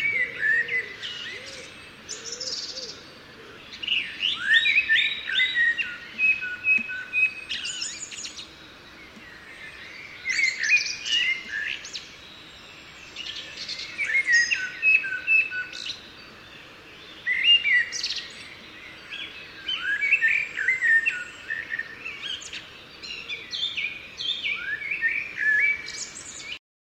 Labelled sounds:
Common Blackbird (Turdus merula)
- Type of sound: song